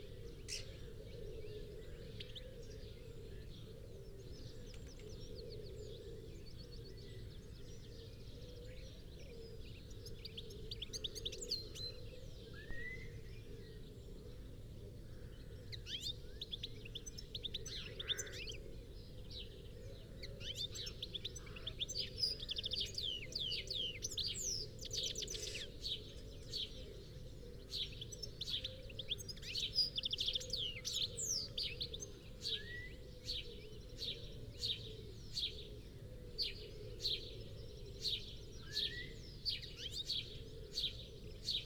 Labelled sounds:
European Goldfinch (Carduelis carduelis)
- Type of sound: song